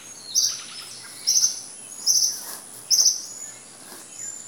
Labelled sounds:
Common Tody-Flycatcher (Todirostrum cinereum)
- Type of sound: call
- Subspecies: wetmorei
- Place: Los Chiles, Provincia de Alajuela, Costa Rica
- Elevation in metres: 40
- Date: 2019-07-18 08:10